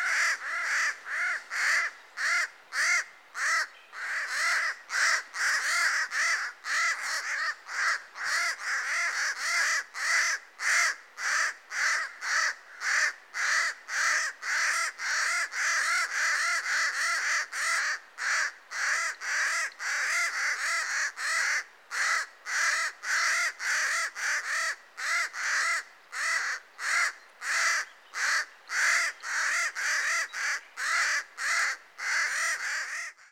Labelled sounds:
Hispaniolan Palm Crow (Corvus palmarum)
- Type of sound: call